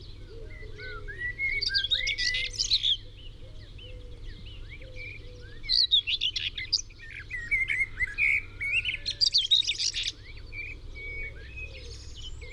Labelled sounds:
Common Whitethroat (Curruca communis)
- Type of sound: song
- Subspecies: communis
- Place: Ryedale District (near Helperthorpe), North Yorkshire, England, United Kingdom
- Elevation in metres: 90
- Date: 2009-05-23
- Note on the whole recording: Whitethroat song ... not filtered ... parabolic ... background noise ... recorded early morning